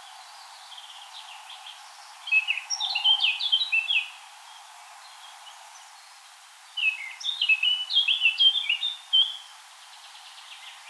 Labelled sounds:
Eurasian Blackcap (Sylvia atricapilla)
- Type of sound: song